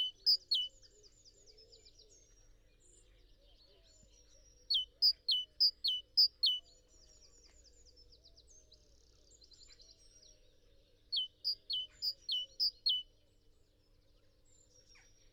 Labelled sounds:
Great Tit (Parus major)
- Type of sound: song